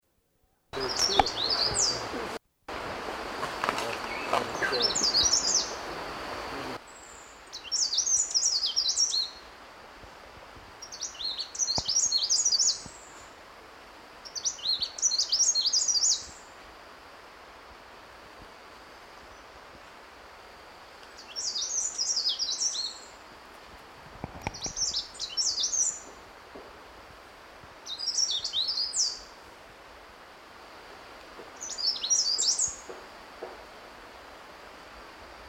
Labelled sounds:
Island Leaf Warbler (Phylloscopus poliocephalus)
- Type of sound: song
- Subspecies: giulianettii
- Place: "Ambua Lodge" area, Southern Highlands Province, Papua New Guinea
- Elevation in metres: 2080
- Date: 1996-08-10